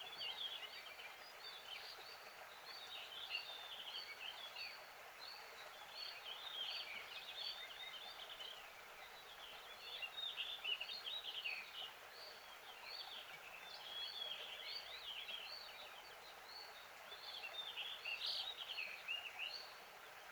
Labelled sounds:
Blue Rock Thrush (Monticola solitarius)